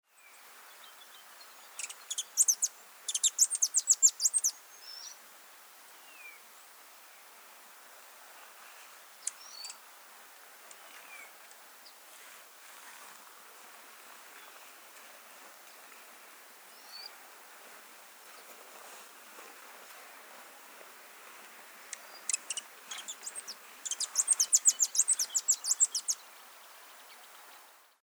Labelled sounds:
Tyrian Metaltail (Metallura tyrianthina)
- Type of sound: song
- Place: Parque Natural Los Nevados, Colombia
- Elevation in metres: 3400
- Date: 2017-02-10 07:39